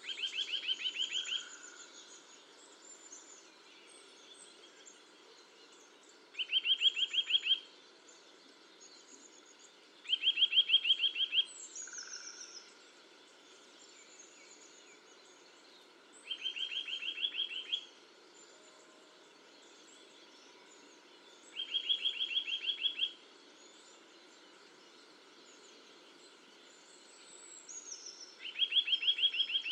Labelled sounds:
Eurasian Nuthatch (Sitta europaea)
- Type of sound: song